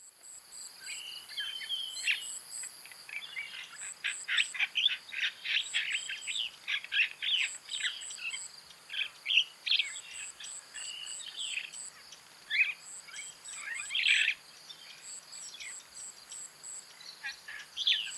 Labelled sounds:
Great Myna (Acridotheres grandis)
- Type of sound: call
- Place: Donkoi, Vientiane Prefecture, Laos
- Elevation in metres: 160
- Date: 2023-10-19 08:30